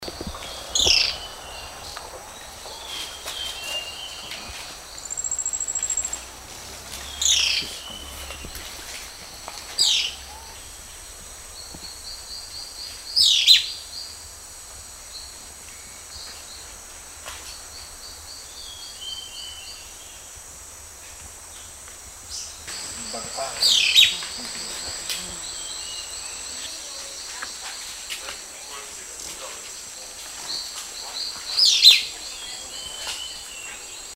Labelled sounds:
Orange-collared Manakin (Manacus aurantiacus)
- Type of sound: call
- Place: Costa Rica Las Esquinas Rainforest Lodge, Puntarenas, Costa Rica
- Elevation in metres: 150
- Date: 2012-07-04